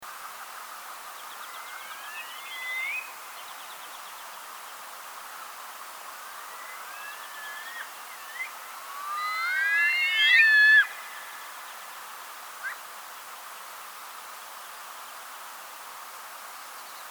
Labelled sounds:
Altai Snowcock (Tetraogallus altaicus)
- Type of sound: call, song
- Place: Baga Bogt, Baruunbayan-Ulaan, Övörkhangai, Mongolia
- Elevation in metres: 2650
- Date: 2017-05-27 04:43